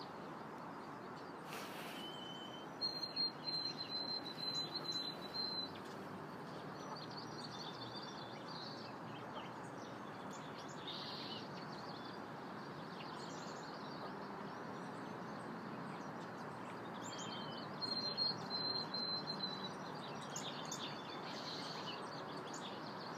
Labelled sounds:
White-throated Sparrow (Zonotrichia albicollis)
- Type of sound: song